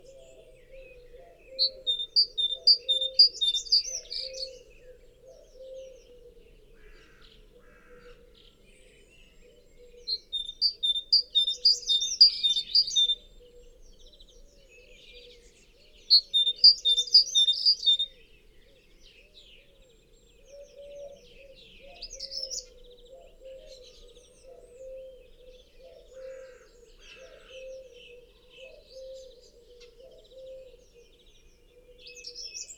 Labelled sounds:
Great Tit (Parus major)
- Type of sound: song
- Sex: male
- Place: Ryedale District (near Helperthorpe), North Yorkshire, England, United Kingdom
- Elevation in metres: 80
- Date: 2014-04-10 06:04